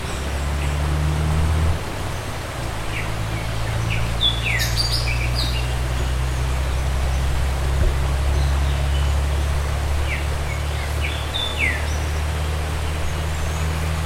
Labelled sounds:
Olivaceous Saltator (Saltator olivascens)
- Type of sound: song
- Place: Distracción, La Guajira, Colombia
- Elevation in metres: 220
- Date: 2016-06-29 08:00
- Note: Another male singing at forest edge of dry forest. Recording distance was 10 meters